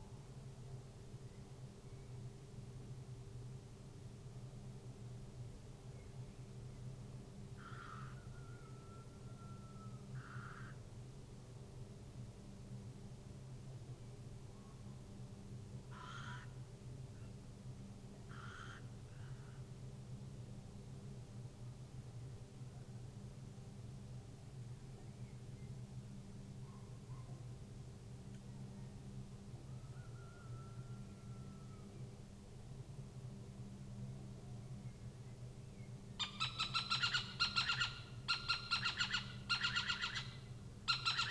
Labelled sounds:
Little Owl (Athene noctua)
- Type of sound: call